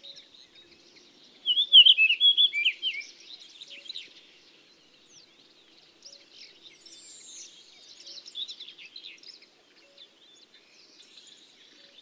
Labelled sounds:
Blue Rock Thrush (Monticola solitarius)
- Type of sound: song